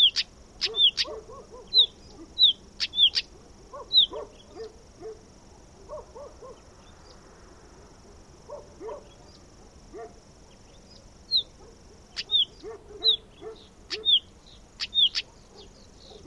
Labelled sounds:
Blyth's Reed Warbler (Acrocephalus dumetorum)
- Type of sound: song